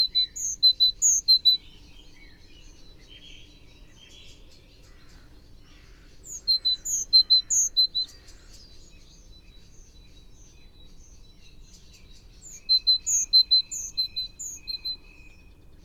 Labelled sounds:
Great Tit (Parus major)
- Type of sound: call
- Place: Ryedale District (near Helperthorpe), North Yorkshire, England, United Kingdom
- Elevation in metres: 80
- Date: 2018-02-24 05:47